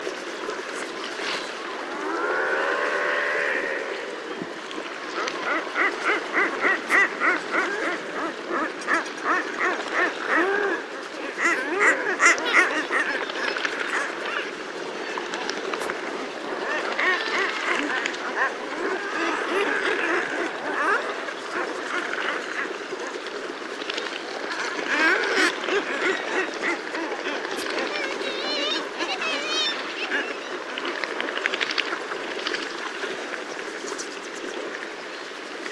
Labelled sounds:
Common Murre (Uria aalge)
- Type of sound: call, song
- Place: Vardo, Vardø, Finnmark, Norway
- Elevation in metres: 20
- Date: 2012-06-25 04:00
- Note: H4n & Telinga Pro-x stereo